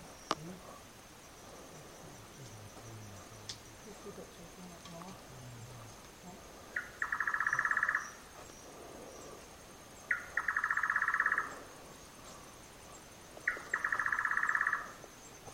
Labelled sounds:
Madagascar Nightjar (Caprimulgus madagascariensis)
- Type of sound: call